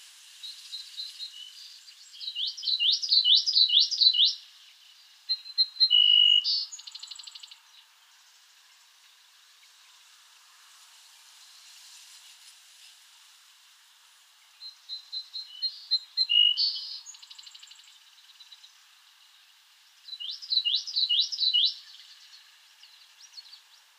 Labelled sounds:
Common Yellowthroat (Geothlypis trichas)
- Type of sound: song